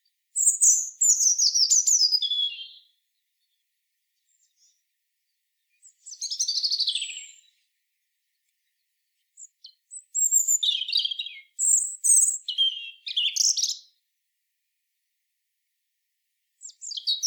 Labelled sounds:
European Robin (Erithacus rubecula)
- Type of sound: song